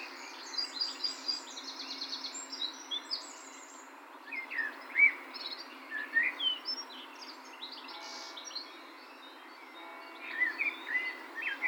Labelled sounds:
Common Blackbird (Turdus merula)